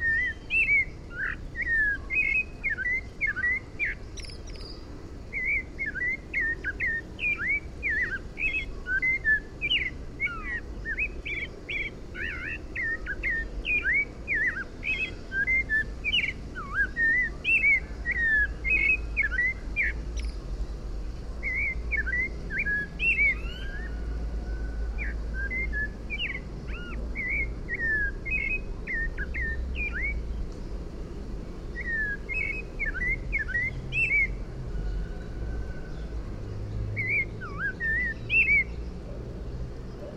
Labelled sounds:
Clay-colored Thrush (Turdus grayi)
- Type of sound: song